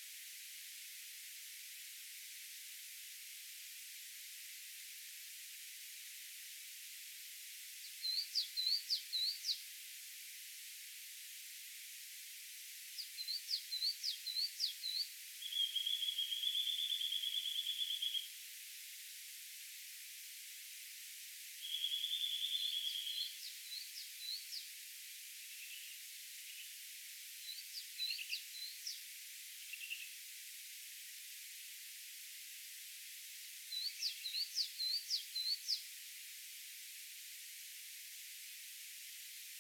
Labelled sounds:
Coal Tit (Periparus ater)
- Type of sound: song